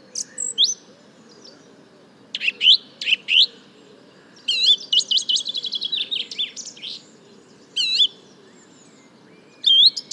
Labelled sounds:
Song Thrush (Turdus philomelos)
- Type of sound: song